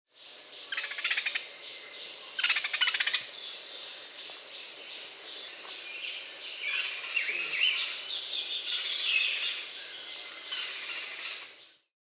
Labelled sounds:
Bay Woodpecker (Blythipicus pyrrhotis)
- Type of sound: rattle
- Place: Telecom loop. Fraser's Hill (Bukit Fraser), Pahang, Malaysia
- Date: 2014-05-25 10:00